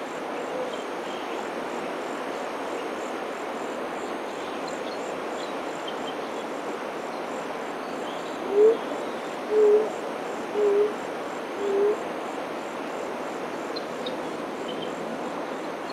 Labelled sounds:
Black-billed Coucal (Centropus bernsteini)
- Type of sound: song